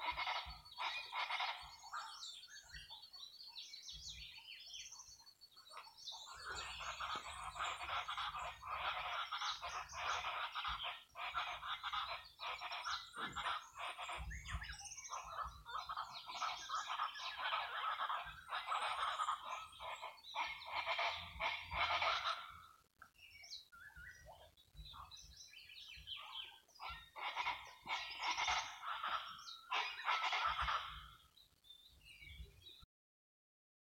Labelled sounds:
Colombian Chachalaca (Ortalis columbiana)